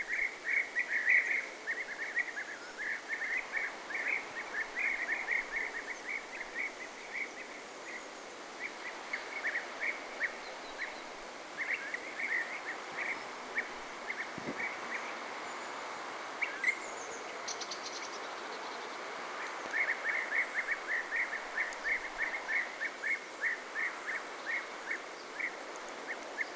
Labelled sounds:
European Bee-eater (Merops apiaster)
- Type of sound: flight call
- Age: juvenile
- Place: Vega de Granada (near Albolote), Granada, Andalucía, Spain
- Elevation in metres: 650
- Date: 2022-07-28 11:05